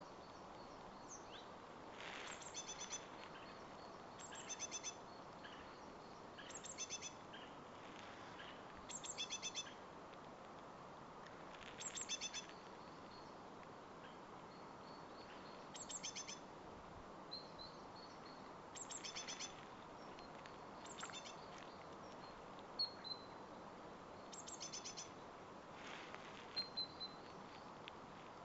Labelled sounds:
Great Tit (Parus major)
- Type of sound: call, song
- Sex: male
- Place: Russian Federation Cheboksary, gorod Cheboksary, Chuvashia, Russian Federation
- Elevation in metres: 180
- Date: 2013-03-23 10:00